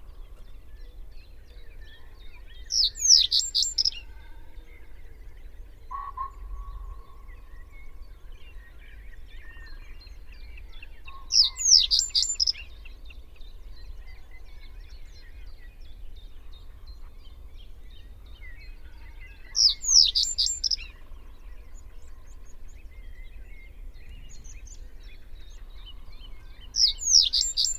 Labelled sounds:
Common Reed Bunting (Emberiza schoeniclus)
- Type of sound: song